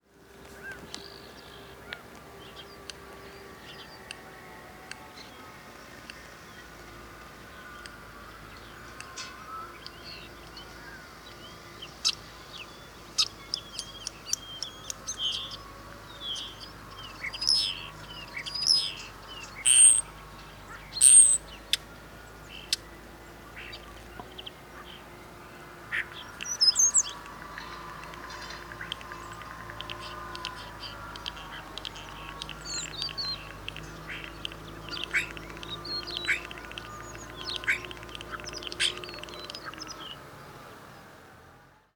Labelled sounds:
Spotless Starling (Sturnus unicolor)
- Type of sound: call, song
- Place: Salinas da Ribeira do Almargem, Tavira, Faro, Portugal
- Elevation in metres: 0
- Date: 2021-10-28 09:57